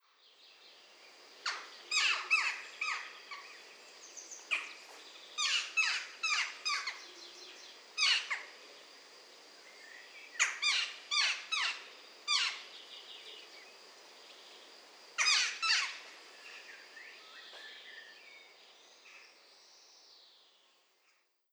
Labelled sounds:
Western Jackdaw (Coloeus monedula)
- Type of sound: call
- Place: Arrondissement de Rouen (near Jumièges), Seine-Maritime, Normandie, Abbaye de Jumièges, France
- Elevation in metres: 10
- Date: 2022-05-20 17:18
- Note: Tascam DR05X and Dodotronic parabole. Thanks to the Abbaye de Jumièges (76)